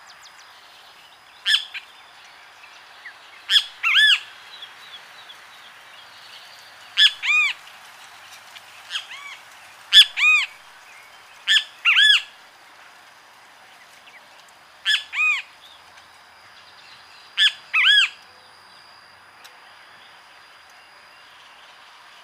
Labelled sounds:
Great Kiskadee (Pitangus sulphuratus)